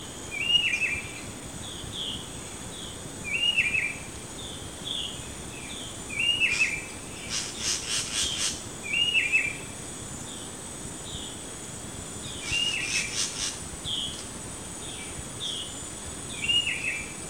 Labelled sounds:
White-breasted Wood Wren (Henicorhina leucosticta)
- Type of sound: song
- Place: La Selva CR, Heredia, Costa Rica
- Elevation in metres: 0
- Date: 1991-12-25 08:00
- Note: ID certainty 90%. (Archiv. tape 21 side A track 38 seq. A)